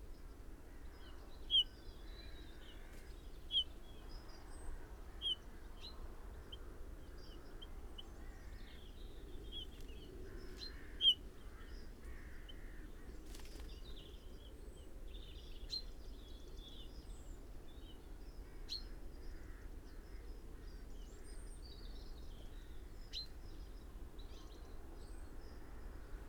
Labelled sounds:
Eurasian Bullfinch (Pyrrhula pyrrhula)
- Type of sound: call